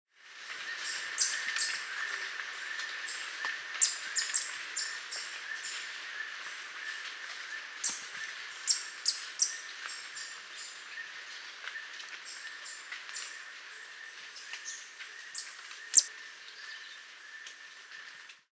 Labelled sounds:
Crowned Woodnymph (Thalurania colombica)
- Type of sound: call
- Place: Cerro Azul area, Panama
- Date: 2015-02-23 9:00